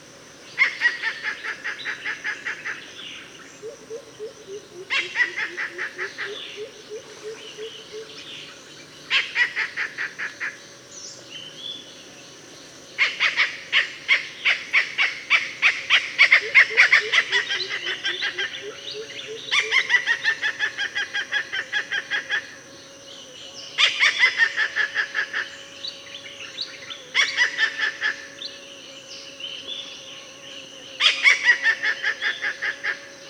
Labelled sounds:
Oriental Pied Hornbill (Anthracoceros albirostris)
- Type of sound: call
- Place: Cat Tien National Park, Cochinchina, Vietnam
- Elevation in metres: 70
- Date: 2013-01-01 08:19